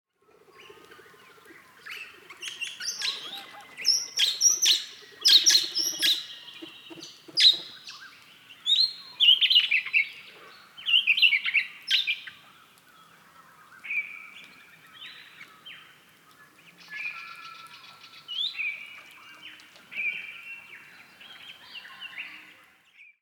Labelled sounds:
Red-rumped Parrot (Psephotus haematonotus)
- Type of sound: call, song
- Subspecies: haematonotus
- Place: The Pilliga, New South Wales, Australia
- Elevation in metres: 320
- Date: 2020-06-27 09:00